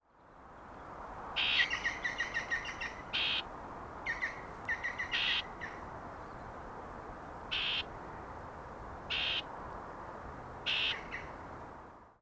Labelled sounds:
European Green Woodpecker (Picus viridis)
- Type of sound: flight call
- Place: Lichfield District (near Hilton), Staffordshire, England, United Kingdom
- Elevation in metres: 110
- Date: 2020-07-17 09:00